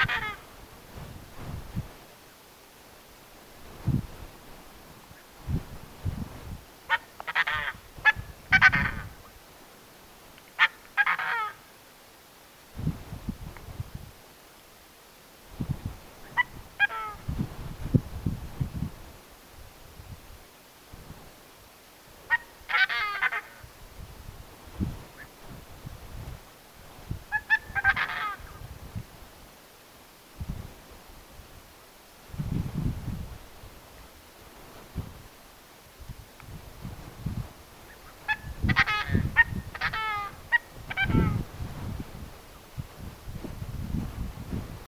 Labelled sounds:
Coscoroba Swan (Coscoroba coscoroba)